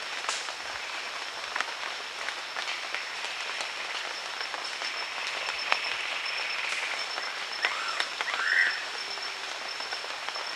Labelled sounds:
Cryptic Treehunter (Cichlocolaptes mazarbarnetti)